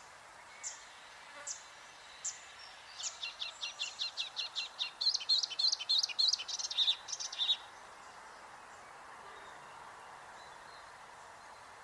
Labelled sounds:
Melodious Warbler (Hippolais polyglotta)